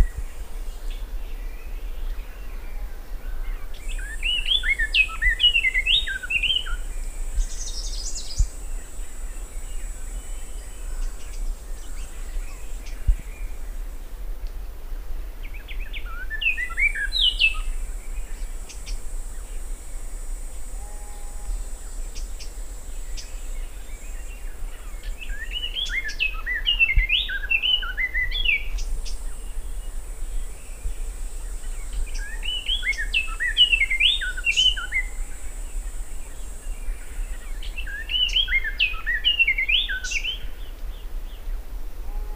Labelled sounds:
Rwenzori Hill Babbler (Sylvia atriceps)
- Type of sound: song